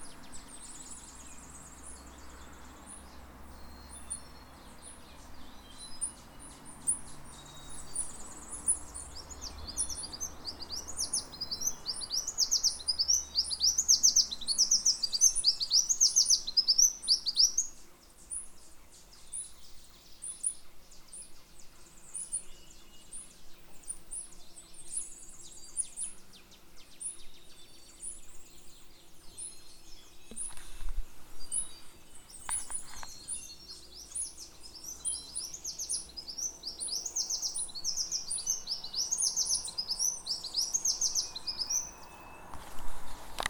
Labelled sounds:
Spectacled Whitestart (Myioborus melanocephalus)
- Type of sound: song